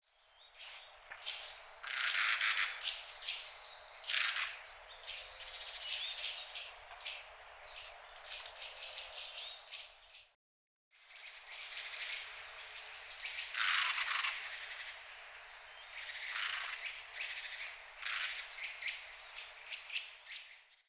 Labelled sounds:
Mistle Thrush (Turdus viscivorus)
- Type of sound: alarm call
- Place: Gmina Iłowo-Osada (near Iłowo-Osada), Działdowo County, Warmian-Masurian Voivodeship, Poland
- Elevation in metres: 140
- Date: 2013-11-24 09:00